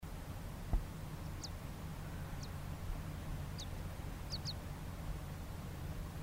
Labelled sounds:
Zitting Cisticola (Cisticola juncidis)
- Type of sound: call
- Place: Mitrena, Setúbal, Portugal
- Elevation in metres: 0
- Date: 2015-09-29 10:00